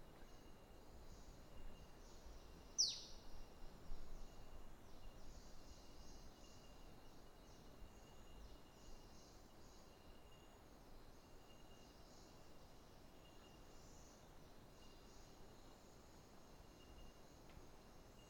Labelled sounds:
Malachite Kingfisher (Corythornis cristatus)
- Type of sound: call